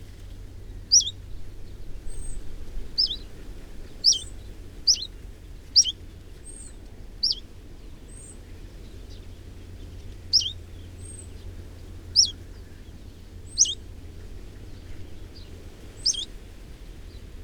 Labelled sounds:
Common Chiffchaff (Phylloscopus collybita)
- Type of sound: call
- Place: Ryedale District (near Helperthorpe), North Yorkshire, England, United Kingdom
- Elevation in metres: 80
- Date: 2017-09-14 07:57